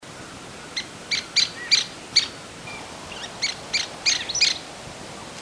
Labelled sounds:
Grey-capped Pygmy Woodpecker (Yungipicus canicapillus)
- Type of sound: call
- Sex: female, male
- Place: Mon Pin (near Mae Sun), Amphoe Fang, Chang Wat Chiang Mai, Thailand
- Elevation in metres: 1700
- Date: 1983-02-08 11:00
- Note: Two birds, in open mixed broadleaf and pine forest , 6 km north of agricultural station